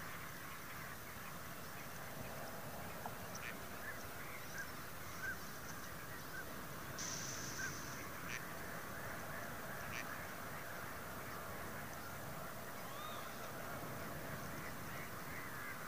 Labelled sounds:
Northern Pintail (Anas acuta)